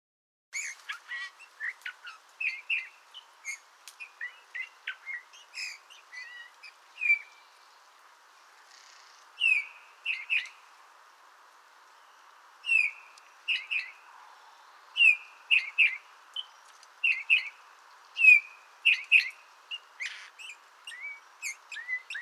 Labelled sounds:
Eurasian Bullfinch (Pyrrhula pyrrhula)
- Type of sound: song
- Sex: male
- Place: Marcilly-sur-Tille, Côte-d'Or, Bourgogne Franche-Comté, France
- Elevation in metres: 280
- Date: 2006-01-29 11:00